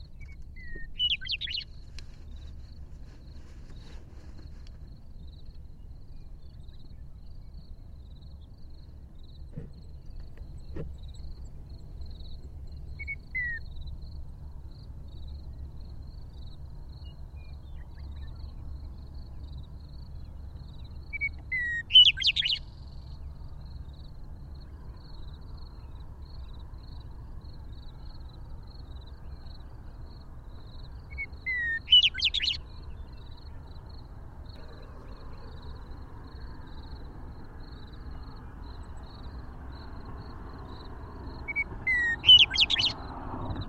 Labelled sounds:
Western Meadowlark (Sturnella neglecta)
- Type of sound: song
- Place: San Rafael, Nuevo León, Mexico
- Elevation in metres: 1900
- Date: 2017-05-17 10:00
- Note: wildtronics mono amplified D05. audacity amplified